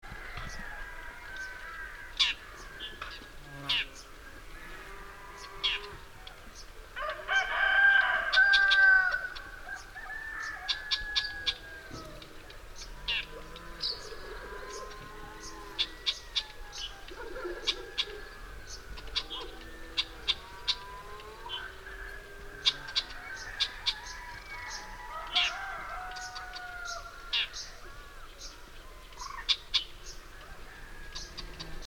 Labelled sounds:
Red-tailed Shrike (Lanius phoenicuroides)
- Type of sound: call
- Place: Karaoy Almaty province, Kazakhstan
- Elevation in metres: 350
- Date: 2005-07-08